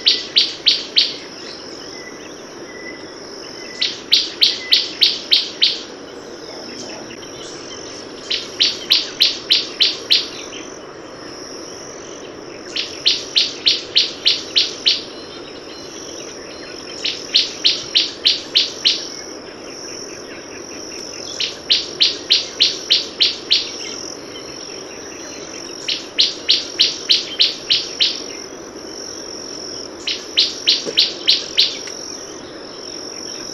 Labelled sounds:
Green-backed Camaroptera (Camaroptera brachyura)
- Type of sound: song